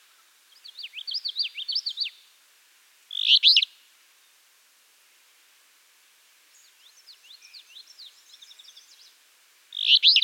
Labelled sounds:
Alder Flycatcher (Empidonax alnorum)
- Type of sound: song